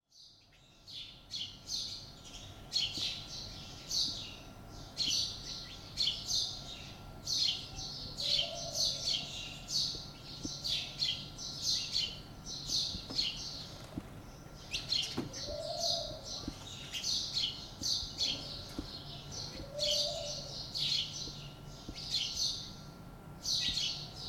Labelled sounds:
House Sparrow (Passer domesticus)
- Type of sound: call
- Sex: female, male, uncertain
- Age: adult
- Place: Abu Dhabi-Al Maqtaa Village, United Arab Emirates
- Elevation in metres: 0
- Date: 2021-02-05 07:00
- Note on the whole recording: Birds calling from roofs and balcony at dawn on very foggy morning. Also Laughing Dove